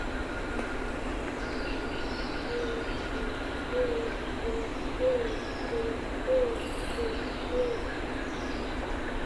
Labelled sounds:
Narina Trogon (Apaloderma narina)
- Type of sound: song
- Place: Oban, Djambala, Plateaux, Congo (Brazzaville)
- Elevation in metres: 340
- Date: 2023-04-27 10:30